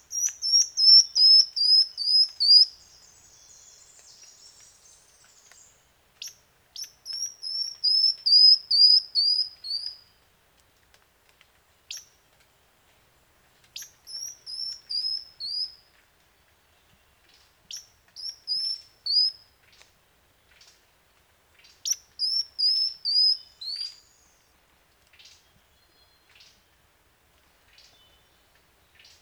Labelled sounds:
Dusky Leaftosser (Sclerurus obscurior)